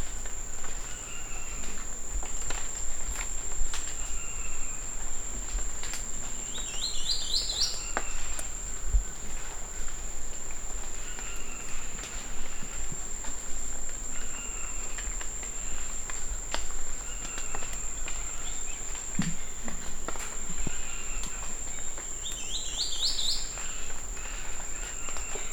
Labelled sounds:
Wedge-billed Woodcreeper (Glyphorynchus spirurus)